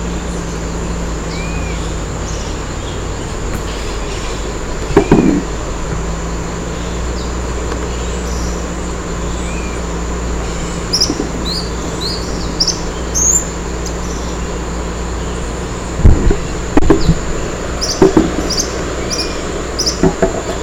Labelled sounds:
Scaly-breasted Hummingbird (Phaeochroa cuvierii)
- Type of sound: song